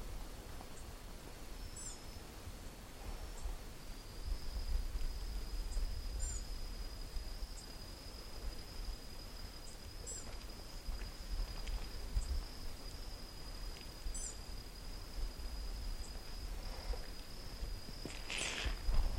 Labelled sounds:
Black-headed Tanager (Stilpnia cyanoptera)
- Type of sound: call